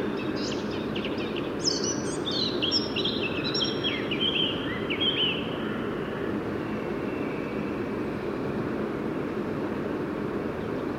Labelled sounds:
Eurasian Blackcap (Sylvia atricapilla)
- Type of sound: song